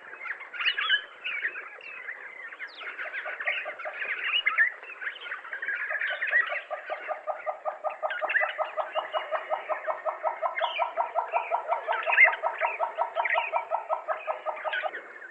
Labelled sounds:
Southern Yellow-billed Hornbill (Tockus leucomelas)
- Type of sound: song